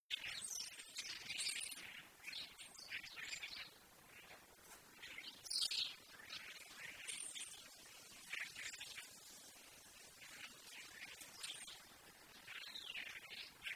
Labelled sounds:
Common Starling (Sturnus vulgaris)
- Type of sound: call, song
- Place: Poitiers, Vienne, Nouvelle-Aquitaine, France
- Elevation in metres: 110
- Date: 2020-11-26 15:00
- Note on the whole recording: Several starlings perched on electric wires along the street